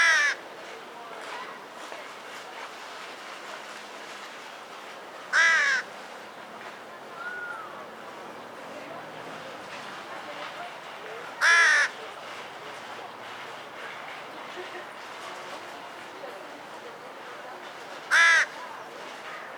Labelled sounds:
Carrion Crow (Corvus corone)
- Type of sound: call